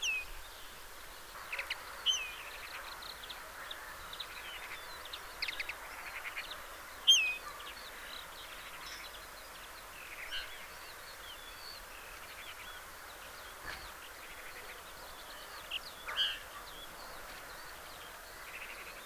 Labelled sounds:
Common Linnet (Linaria cannabina)
- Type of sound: call